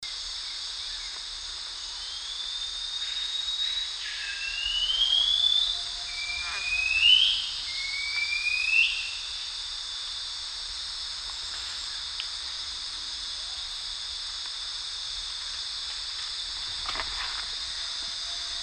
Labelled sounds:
Long-tailed Woodcreeper (Deconychura longicauda)
- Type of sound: song
- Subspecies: longicauda
- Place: Fredberg proper approach trail, Sipaliwini, Suriname
- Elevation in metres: 130
- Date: 2019-07-28 18:04
- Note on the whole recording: Same individual as in XC519471. Between first ands second recordings play-back was used